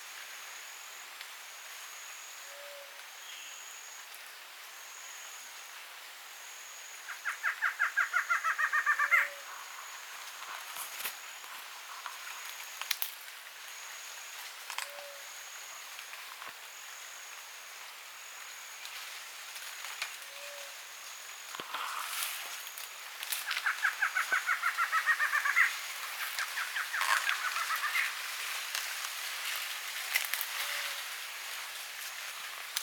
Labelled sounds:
Barred Antshrike (Thamnophilus doliatus)
- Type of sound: call